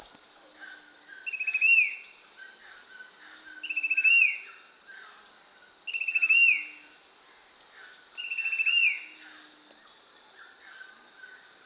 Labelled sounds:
Spot-winged Antshrike (Pygiptila stellaris)
- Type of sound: call, song
- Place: Ixiamas (near Alto Madidi), Iturralde, Departamento de La Paz, Bolivia
- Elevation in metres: 280
- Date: 2021-10-28 07:05